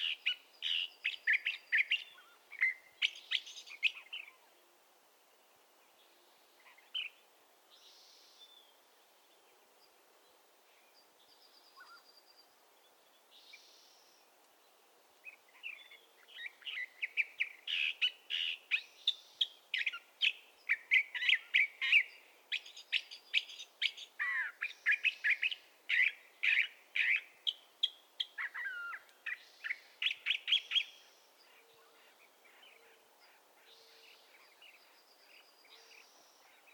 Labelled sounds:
California Thrasher (Toxostoma redivivum)
- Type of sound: song